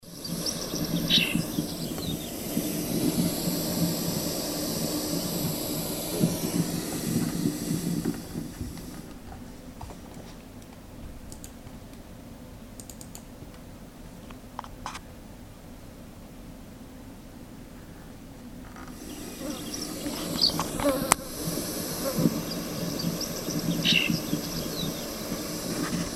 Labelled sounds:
Karoo Chat (Emarginata schlegelii)
- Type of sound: call
- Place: Paardepoort, S. Cape., South Africa
- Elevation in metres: 315
- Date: 2011-06-04